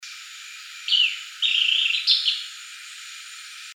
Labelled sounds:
Golden-headed Manakin (Ceratopipra erythrocephala)
- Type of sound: song
- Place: Bosque de Tapir - Puerto Santander, Amazonas, Colombia
- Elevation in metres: 260
- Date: 2022-02-18 14:00